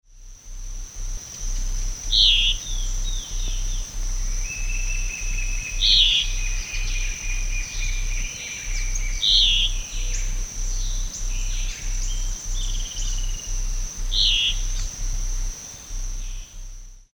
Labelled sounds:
Thick-billed Euphonia (Euphonia laniirostris)
- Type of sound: call, calls
- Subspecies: hypoxantha
- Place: Guayas: Manglares Churute Ecological Reserve, Ecuador
- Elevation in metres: 100